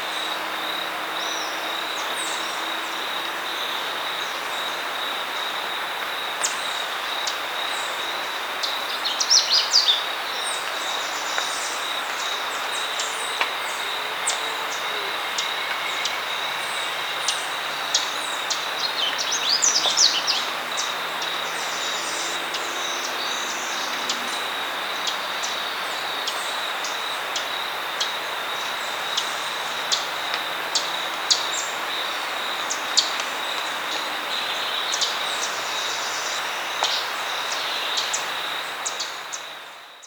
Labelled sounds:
Canada Warbler (Cardellina canadensis)
- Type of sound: song